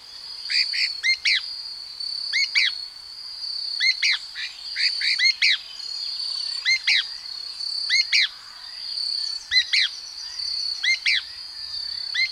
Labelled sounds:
Pale-breasted Spinetail (Synallaxis albescens)
- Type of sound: song